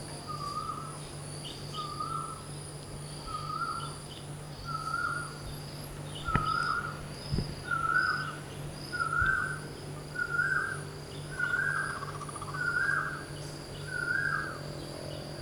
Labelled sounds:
Asian Koel (Eudynamys scolopaceus)
- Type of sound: song
- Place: Song Phi Nong, Kaeng Krachan District, Phetchaburi, Thailand
- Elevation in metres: 110
- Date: 2022-01-29 18:00